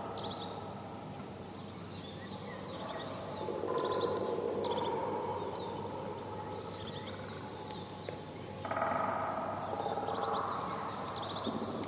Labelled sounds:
Black Woodpecker (Dryocopus martius)
- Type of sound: drumming